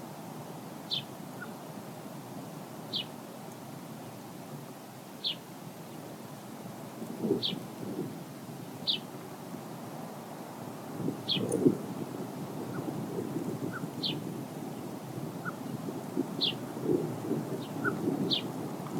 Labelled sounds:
Eurasian Tree Sparrow (Passer montanus)
- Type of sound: call